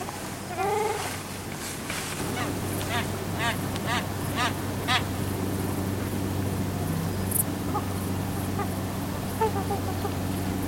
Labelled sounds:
Ruddy Shelduck (Tadorna ferruginea)